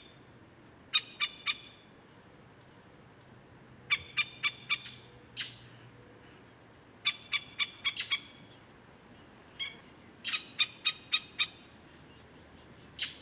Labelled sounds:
Golden-fronted Woodpecker (Melanerpes aurifrons)
- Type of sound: call